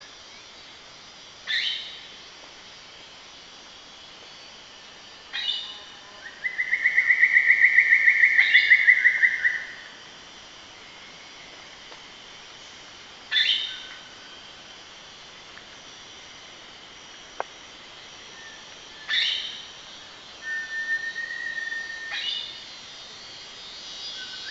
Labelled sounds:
Orange-cheeked Parrot (Pyrilia barrabandi)
- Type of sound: call, song
- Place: Puerto Ajacucho, Venezuela
- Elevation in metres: 250
- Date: 2011-03-24